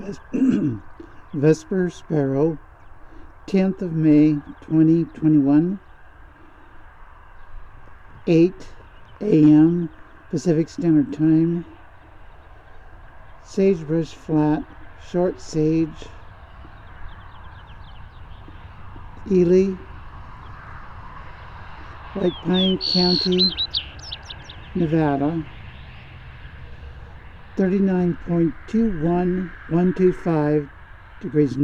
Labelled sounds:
Vesper Sparrow (Pooecetes gramineus)